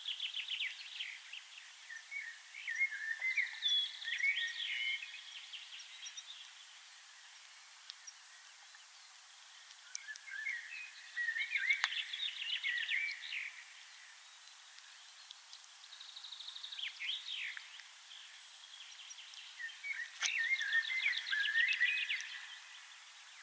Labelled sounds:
Common Blackbird (Turdus merula)
- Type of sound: song